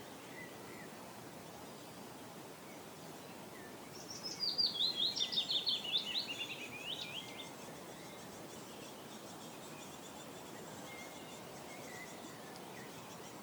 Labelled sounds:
Willow Warbler (Phylloscopus trochilus)
- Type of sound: song